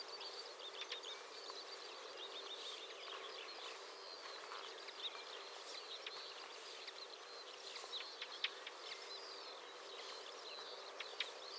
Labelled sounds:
Ring Ouzel (Turdus torquatus)
- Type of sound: call, tiouk
- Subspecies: torquatus
- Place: Davron, Yvelines, Île-de-France, France
- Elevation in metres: 110
- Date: 2020-04-11 07:00